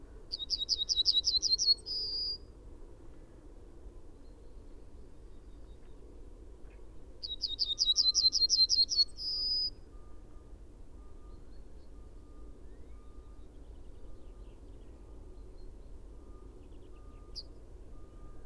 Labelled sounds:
Yellowhammer (Emberiza citrinella)
- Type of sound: call, song
- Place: Ryedale District (near West Lutton), North Yorkshire, England, United Kingdom
- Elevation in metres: 100
- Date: 2018-02-26 06:47